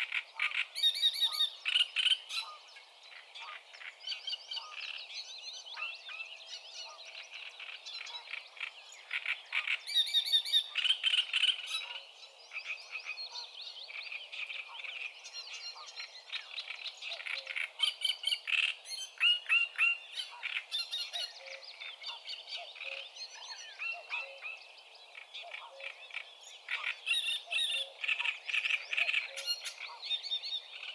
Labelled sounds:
Great Reed Warbler (Acrocephalus arundinaceus)
- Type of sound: song